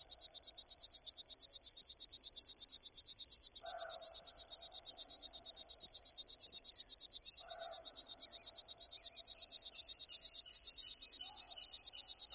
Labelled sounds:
River Warbler (Locustella fluviatilis)
- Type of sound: song